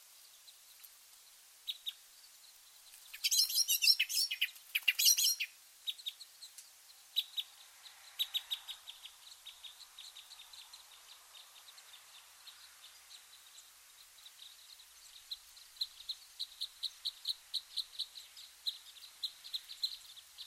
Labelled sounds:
Red Crossbill (Loxia curvirostra)